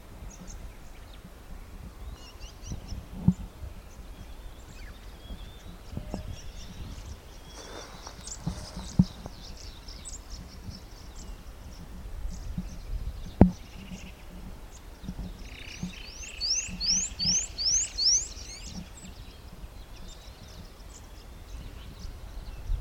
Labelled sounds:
Cape Penduline Tit (Anthoscopus minutus)
- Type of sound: call